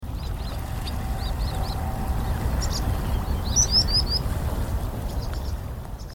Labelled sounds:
Common Sandpiper (Actitis hypoleucos)
- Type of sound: flight call
- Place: Embouchure de l'Aubonne, Allaman, Vaud, Switzerland
- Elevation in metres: 370
- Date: 2012-05-18 10:00